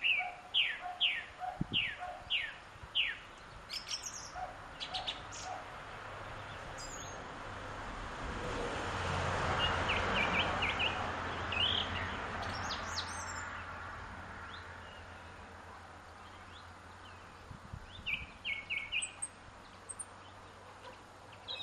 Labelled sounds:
Song Thrush (Turdus philomelos)
- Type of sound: song